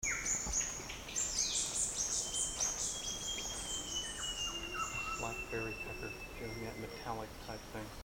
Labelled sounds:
Black Berrypecker (Melanocharis nigra)
- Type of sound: call
- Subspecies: unicolor
- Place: Varirata National Park, Central Province, Papua New Guinea
- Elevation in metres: 750
- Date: 1996-08-19
- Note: Reference: NG6-7: 1:40:51-1:40:59